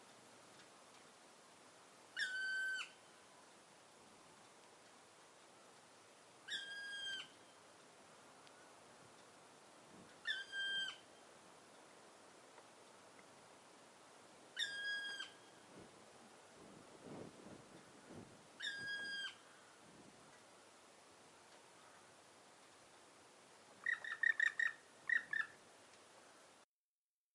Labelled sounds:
Black Woodpecker (Dryocopus martius)
- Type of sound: call
- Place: Eslöv, Skåne län, Sweden
- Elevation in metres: 130
- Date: 2017-01-26 09:30
- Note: Individual in solitary Oak in agricultural landscape